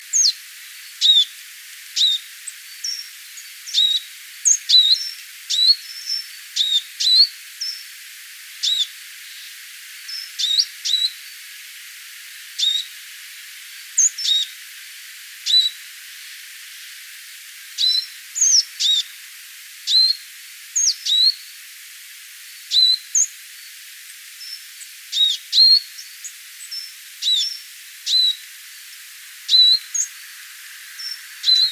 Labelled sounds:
Coal Tit (Periparus ater)
- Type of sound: call
- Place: Ovacık, Kemer, Antalya Province, Turkey
- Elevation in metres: 650
- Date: 2014-06-23 07:30